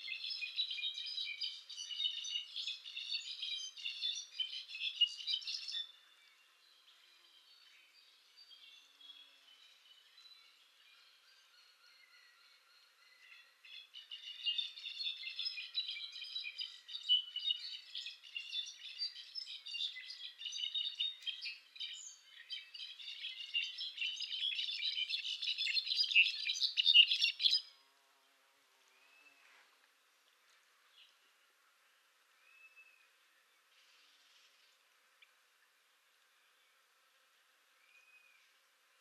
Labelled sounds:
Brown-backed Solitaire (Myadestes occidentalis)
- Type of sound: song